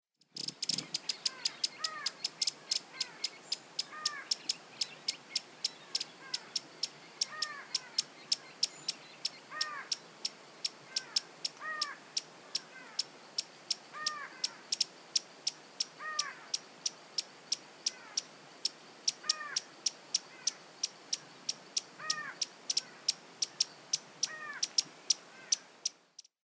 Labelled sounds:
Violet-capped Woodnymph (Thalurania glaucopis)
- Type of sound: song
- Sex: male
- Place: São José dos Campos-São Paulo, Brazil
- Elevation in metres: 1500
- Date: 2011-08-24 08:00